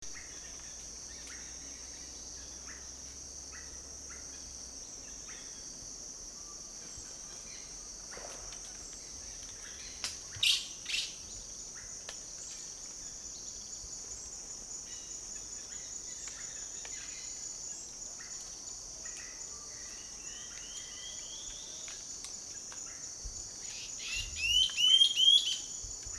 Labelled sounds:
Olivaceous Flatbill (Rhynchocyclus olivaceus)
- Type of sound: call
- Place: Rio Branco, Rio Branco, Acre, Brazil
- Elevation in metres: 160
- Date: 2014-05-29 11:52